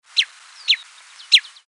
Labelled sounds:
Long-tailed Meadowlark (Leistes loyca)
- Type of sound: call
- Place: Bahia Blanca, Buenos Aires, Argentina
- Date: 1999-12-11